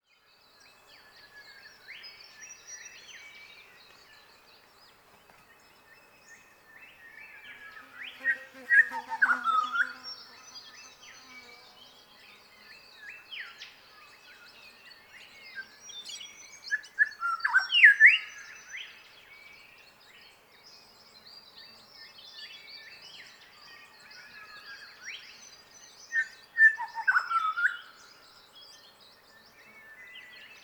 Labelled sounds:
Grey Shrikethrush (Colluricincla harmonica)
- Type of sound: call
- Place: Deep Creek Conservation Park, Fleurieu Peninsula, South Australia, Australia
- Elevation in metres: 140
- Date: 2018-12-12 05:30